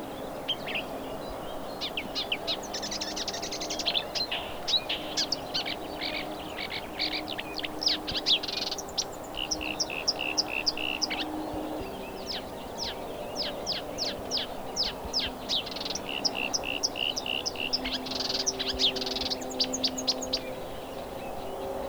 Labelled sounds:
Marsh Warbler (Acrocephalus palustris)
- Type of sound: song